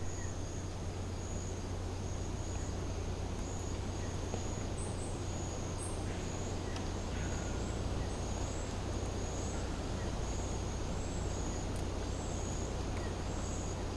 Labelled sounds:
Brownish Twistwing (Cnipodectes subbrunneus)